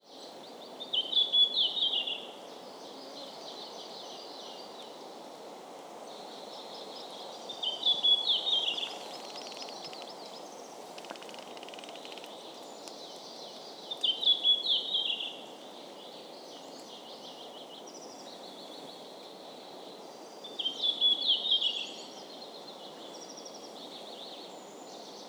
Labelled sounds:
Red-flanked Bluetail (Tarsiger cyanurus)
- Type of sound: song
- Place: Mirnoye, Turukhansky District, Krasnoyarsk Krai, Russian Federation
- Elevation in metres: 20
- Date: 2017-06-10 06:00